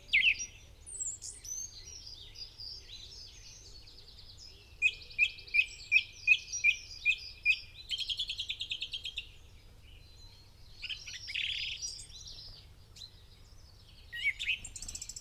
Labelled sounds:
Song Thrush (Turdus philomelos)
- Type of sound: song